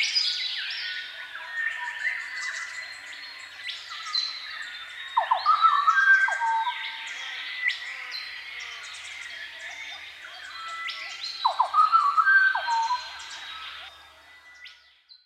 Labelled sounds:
Pied Butcherbird (Cracticus nigrogularis)
- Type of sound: song